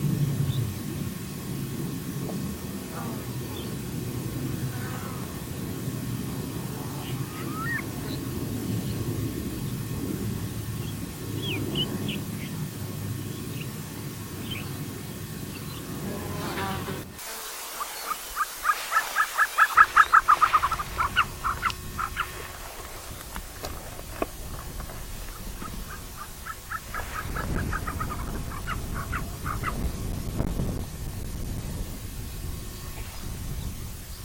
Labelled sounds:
Tibetan Snowcock (Tetraogallus tibetanus)
- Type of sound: call, song
- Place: Er La pass, Qinghai, China
- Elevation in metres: 4300
- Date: 2014-07-06 09:30
- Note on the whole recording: several recordings of at least two pairs doing the long whistle first then chuckle calls eventually landing close to us on the slope below. Filtered for wind and bugs